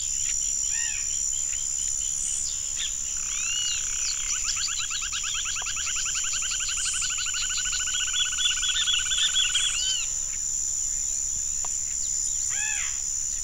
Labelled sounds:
Cinereous-breasted Spinetail (Synallaxis hypospodia)
- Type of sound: call
- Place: Sao Francisco do Conde, Bahia, Brazil
- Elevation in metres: 0
- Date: 2004-02-07 07:00
- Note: ID certainty 100%. (Archiv. tape 309 side A track 33 seq. C)